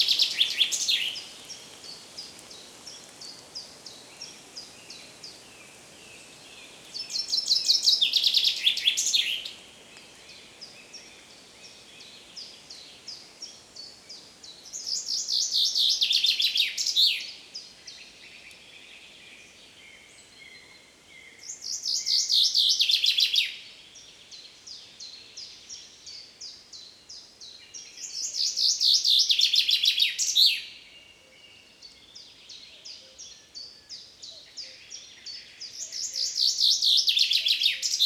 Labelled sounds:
Common Chaffinch (Fringilla coelebs)
- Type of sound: song